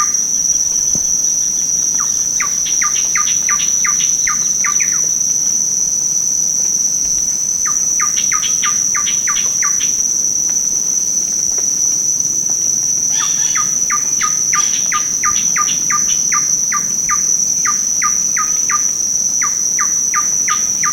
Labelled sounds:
Grey-cheeked Tit-Babbler (Mixornis flavicollis)
- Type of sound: song